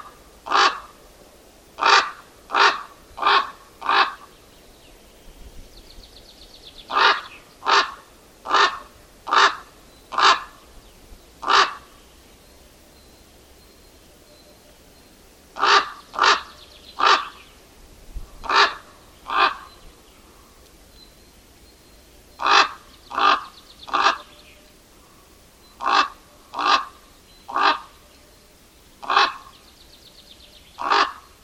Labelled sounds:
Northern Raven (Corvus corax)
- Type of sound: call